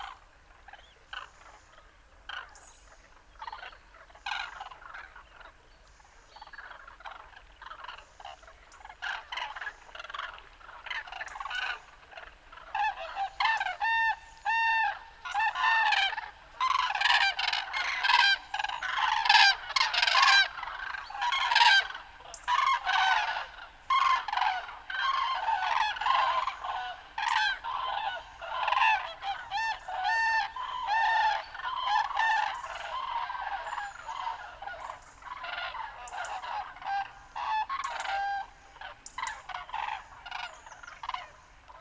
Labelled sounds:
Common Crane (Grus grus)
- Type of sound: call
- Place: Campuzan, Hautes-Pyrénées, Occitanie, France
- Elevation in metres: 260
- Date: 2020-01-02 10:05